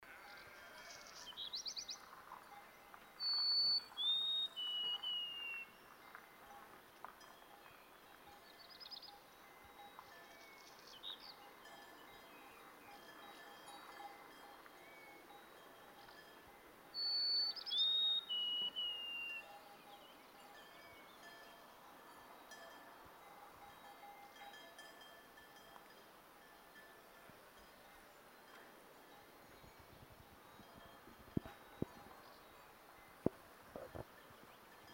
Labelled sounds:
White-throated Sparrow (Zonotrichia albicollis)
- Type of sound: song
- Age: adult
- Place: Arrondissement de Saint-Claude (near Les Bouchoux), Jura, Bourgogne-Franche-Comté, France
- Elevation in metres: 950
- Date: 2022-06-25 09:00